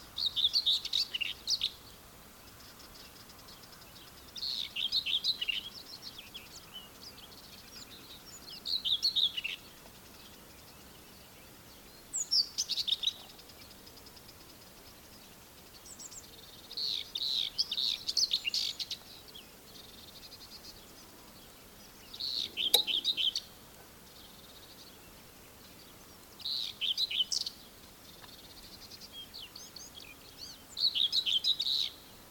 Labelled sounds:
Common Whitethroat (Curruca communis)
- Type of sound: song